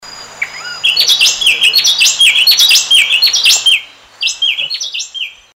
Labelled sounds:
Riverside Wren (Cantorchilus semibadius)
- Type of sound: call, song
- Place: Bosque del Rio Tigre Lodge, Osa Peninsula, Costa Rica
- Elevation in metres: 130
- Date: 2014-01-21 10:30